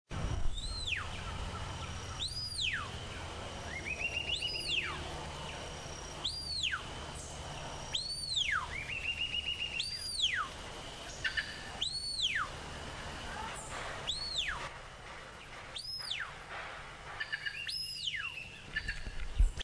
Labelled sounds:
Bare-faced Curassow (Crax fasciolata)
- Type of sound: call
- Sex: male
- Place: Guirá Oga, Puerto Iguazú, Iguazú, Misiónes, Argentina
- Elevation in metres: 240
- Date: 1998-08-09 09:30
- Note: Calls of a caged male curassow. In background calls of other birds. Guirá Oga is an institution that keeps birds and mammals for eventual release in the wild. It also includes a large patch of native forest. The origin of this male curassow was stated to be NE Argentina